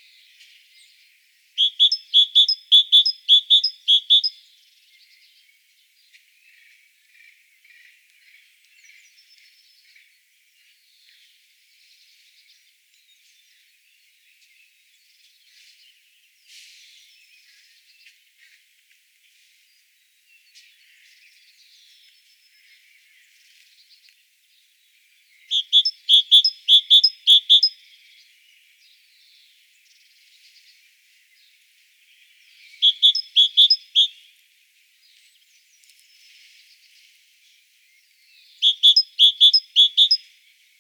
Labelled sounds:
Great Tit (Parus major)
- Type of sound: song